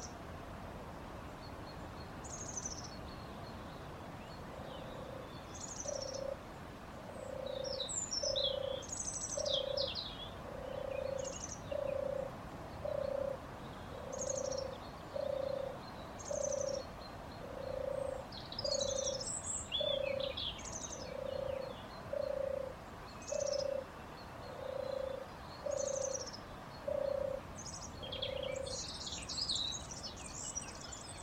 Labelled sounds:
European Turtle Dove (Streptopelia turtur)
- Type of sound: call